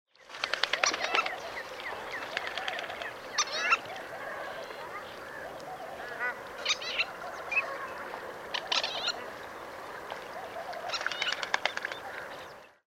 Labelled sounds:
White-tailed Lapwing (Vanellus leucurus)
- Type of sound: call
- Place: Keoladeo National Park, Bharatpur, Rajasthan, India
- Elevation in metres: 170
- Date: 2019-02-19 12:45